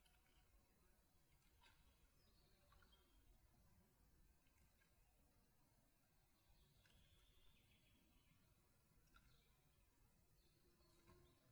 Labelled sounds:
Black Woodpecker (Dryocopus martius)
- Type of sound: flight call